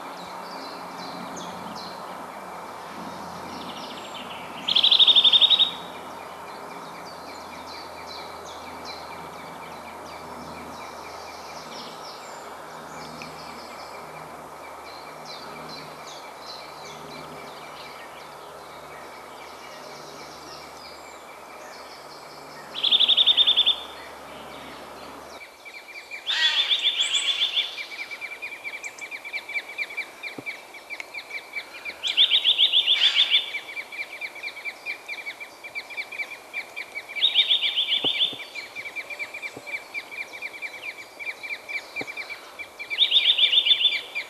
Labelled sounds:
Eurasian Nuthatch (Sitta europaea)